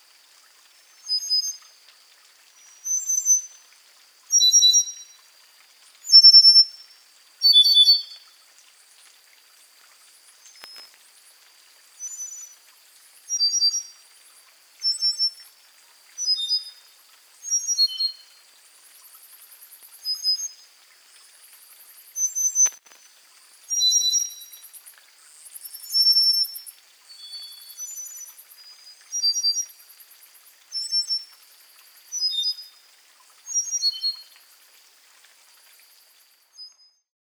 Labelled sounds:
Andean Solitaire (Myadestes ralloides)
- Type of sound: song